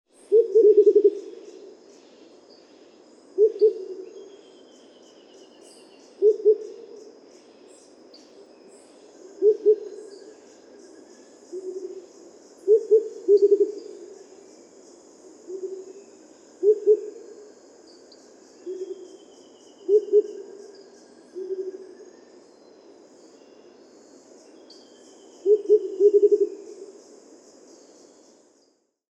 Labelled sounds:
Rufous Motmot (Baryphthengus martii)
- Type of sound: song
- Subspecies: semirufus
- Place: Two tanks road, Chiriqui Grande, Panama
- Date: 2015-03-05 05:30